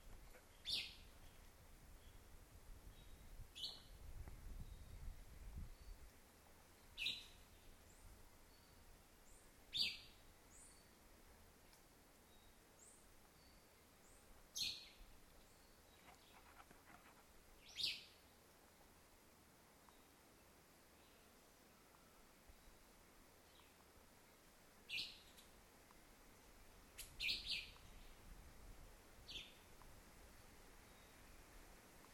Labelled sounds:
Yellow-green Vireo (Vireo flavoviridis)
- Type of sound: song
- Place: Alta Cima, El Cielo, Tamaulipas, Mexico
- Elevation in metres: 1165
- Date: 2010-05-02 9:40